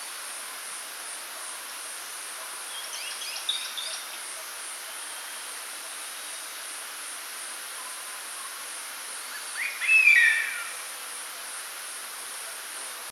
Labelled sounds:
Sumatran Trogon (Apalharpactes mackloti)
- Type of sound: song